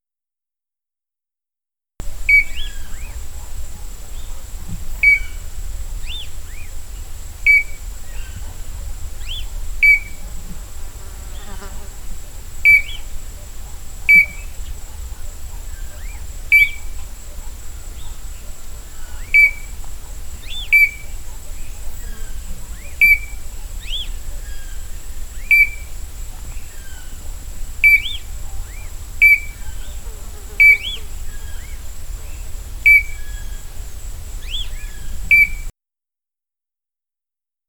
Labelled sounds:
Collared Crescentchest (Melanopareia torquata)
- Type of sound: song
- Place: Brasília, Distrito Federal, Brazil
- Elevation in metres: 1100
- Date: 2016-10-09 17:23